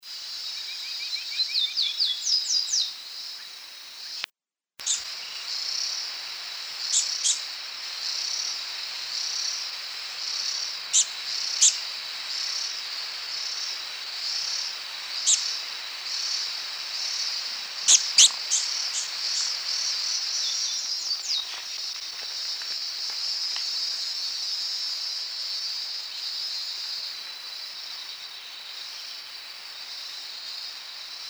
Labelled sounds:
Golden-crowned Warbler (Basileuterus culicivorus)
- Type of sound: call, song
- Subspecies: hypoleucus
- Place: Casca d'Anta, Parque Nacional da Serra da Canastra, Minas Gerais, Brazil
- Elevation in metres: 850
- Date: 1998-10-21 07:15
- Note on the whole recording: In woodland beside stream - 2 cuts, natural and after playback